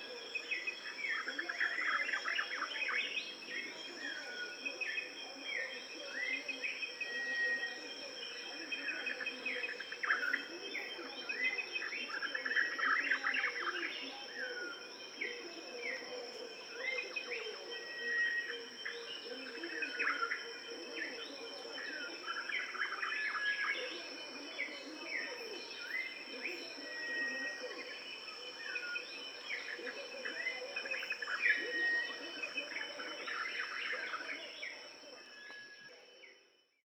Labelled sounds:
Brown Illadopsis (Illadopsis fulvescens)
- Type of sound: song